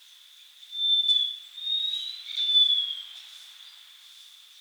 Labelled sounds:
Grey-headed Nigrita (Nigrita canicapillus)
- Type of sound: song
- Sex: male
- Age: adult
- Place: Shenge, Sierra Leone
- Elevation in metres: 10
- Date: 2023-01-25 07:52